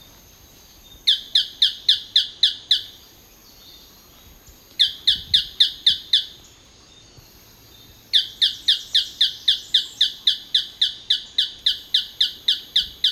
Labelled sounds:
Western Woodhaunter (Automolus virgatus)
- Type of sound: song